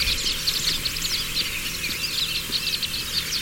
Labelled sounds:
Red Crossbill (Loxia curvirostra)
- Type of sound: flight call
- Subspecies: himalayensis
- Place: Baxi Forest, Sichuan Sheng, China
- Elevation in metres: 3000
- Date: 2015-06-01 10:30